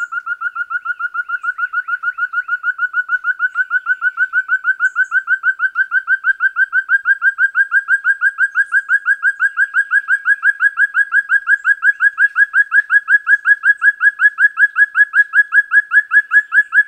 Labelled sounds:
Barred Antthrush (Chamaeza mollissima)
- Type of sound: song